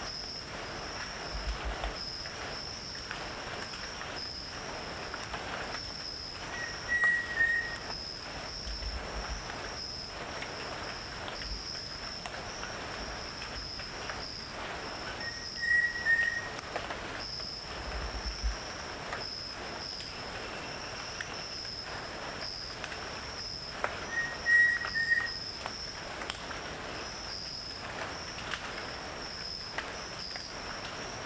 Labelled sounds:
Yellow-breasted Antpitta (Grallaria flavotincta)
- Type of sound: song